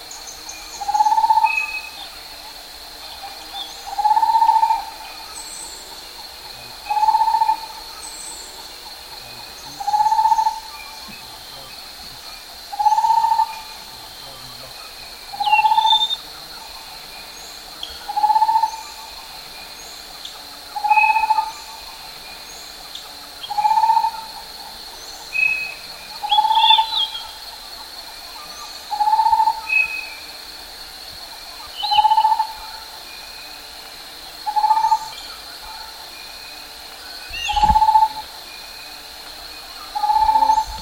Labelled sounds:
Golden-whiskered Barbet (Psilopogon chrysopogon)
- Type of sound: call